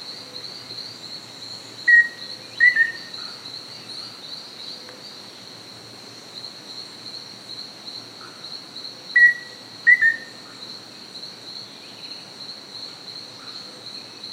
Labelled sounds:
Black-faced Antthrush (Formicarius analis)
- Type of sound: song